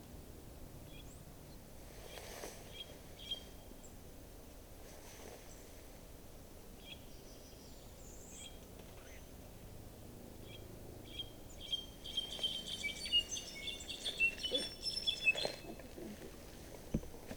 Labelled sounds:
Brown-backed Solitaire (Myadestes occidentalis)
- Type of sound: song
- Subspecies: oberholseri
- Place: Parque las maravillas, Ciudad de México, Mexico
- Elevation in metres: 3000
- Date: 2020-07-25 07:30